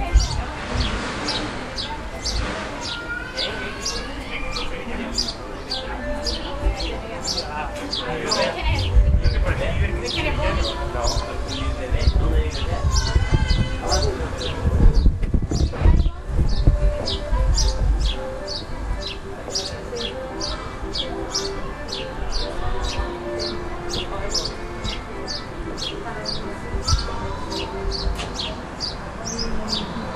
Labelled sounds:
House Sparrow (Passer domesticus)